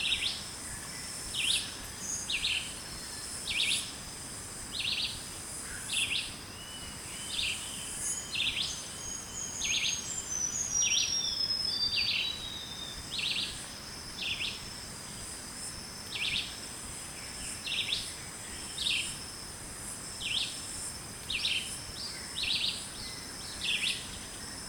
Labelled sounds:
Chivi Vireo (Vireo chivi)
- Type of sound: call, song
- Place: PP Urugua-i, Misiones, Argentina
- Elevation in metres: 320
- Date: 2018-11-30 09:30